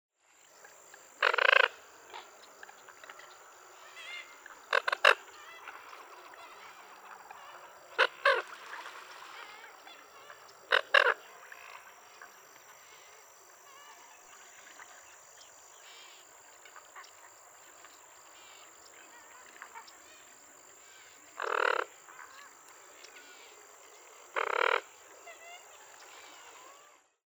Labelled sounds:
American Coot (Fulica americana)
- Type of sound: call
- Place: Viera Wetlands, Florida, United States
- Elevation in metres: 10
- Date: 2014-01-01 10:41